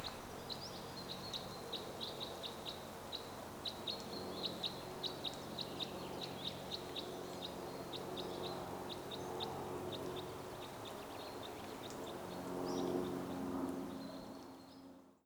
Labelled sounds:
Red Crossbill (Loxia curvirostra)
- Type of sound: flight call
- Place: Naturpark Stromberg-Heuchelberg, Baden-Württemberg, Germany
- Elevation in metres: 260
- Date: 2017-03-26 18:07
- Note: Type C in low flight over mixed forest. Flight calls without final descent. I heard a Crossbill singing nearby about 30 minutes earlier, but could get no recording